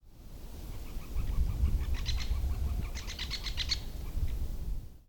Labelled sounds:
Great Spotted Woodpecker (Dendrocopos major)
- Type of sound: call, duet
- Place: Les Pâtures, Arrondissement d'Orléans (near Chécy), Loiret, Centre-Val de Loire, France
- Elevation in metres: 100
- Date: 2024-01-30 12:30